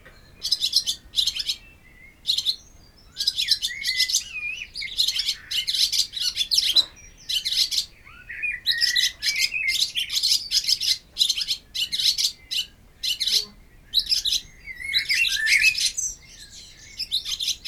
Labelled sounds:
Barn Swallow (Hirundo rustica)
- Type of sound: song